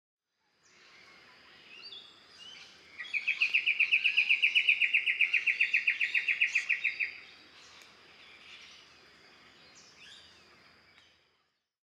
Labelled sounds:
Lewin's Honeyeater (Meliphaga lewinii)
- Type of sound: song
- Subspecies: amphochlora
- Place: Butchers Creek, Tablelands Regional, Queensland, Australia
- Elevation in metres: 650
- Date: 2020-01-17 07:30